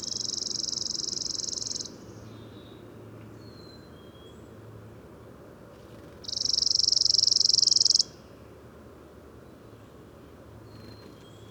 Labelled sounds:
Chipping Sparrow (Spizella passerina)
- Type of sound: song